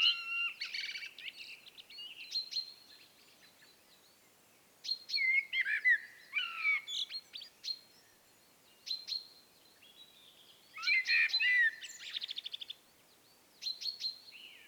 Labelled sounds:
Common Blackbird (Turdus merula)
- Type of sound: song